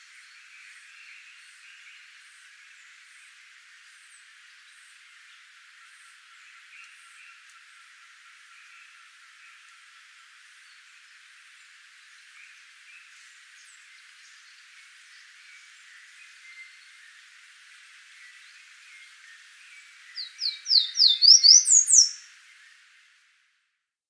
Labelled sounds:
Golden-crowned Warbler (Basileuterus culicivorus)
- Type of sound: song